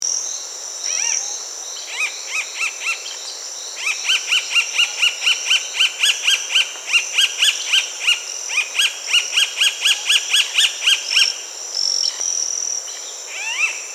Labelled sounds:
Roadside Hawk (Rupornis magnirostris)
- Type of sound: song
- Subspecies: magnirostris
- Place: Humedal del Yalare, Esmeraldas, Ecuador
- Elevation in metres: 30
- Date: 2008-01-18 08:30